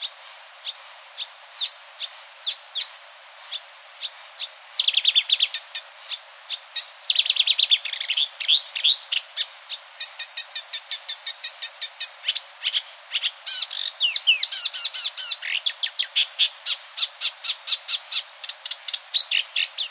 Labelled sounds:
Marsh Warbler (Acrocephalus palustris)